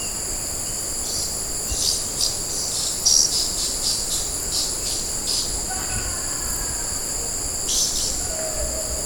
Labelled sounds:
Cardinal Lory (Pseudeos cardinalis)
- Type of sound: call
- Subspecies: cardinalis
- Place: Near Torokina, Autonomous Region of Bougainville, Papua New Guinea
- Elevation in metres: 20
- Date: 2014-02-26 16:30
- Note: Feeding in coconut grove adjacent to large clearing